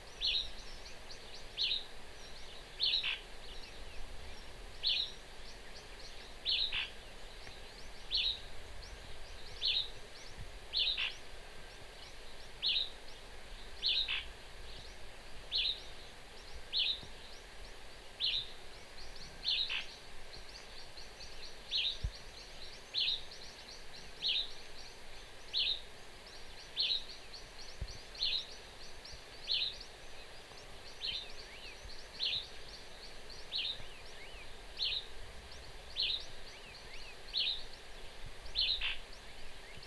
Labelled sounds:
Sierran Elaenia (Elaenia pallatangae)
- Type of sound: dawn song